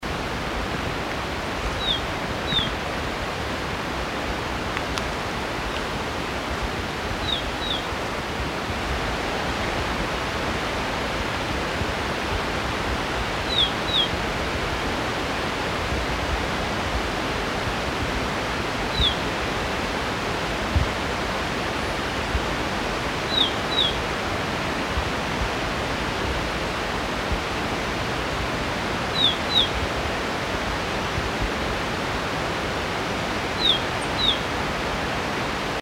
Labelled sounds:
Slaty-crowned Antpitta (Grallaricula nana)
- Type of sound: call
- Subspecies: nana
- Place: Napo: Río Bermejo valley, Ecuador
- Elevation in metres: 1900
- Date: 2008-02-25 07:00